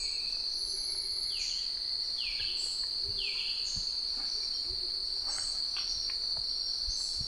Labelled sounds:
Slender-footed Tyrannulet (Zimmerius gracilipes)
- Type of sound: song
- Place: Caracaraí, Roraima, Brazil
- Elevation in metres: 100
- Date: 2016-01-22 09:00